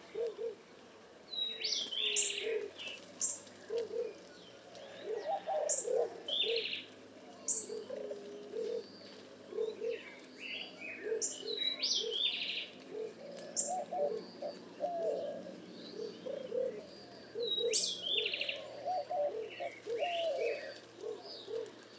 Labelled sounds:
Russet-crowned Motmot (Momotus mexicanus)